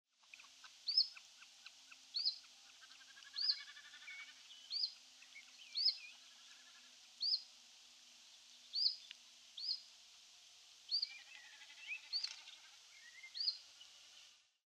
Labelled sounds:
Common Chiffchaff (Phylloscopus collybita)
- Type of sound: call
- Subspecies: tristis
- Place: Biebrza and Narew Valley, Poland
- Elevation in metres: 110
- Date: 2020-04-26 18:00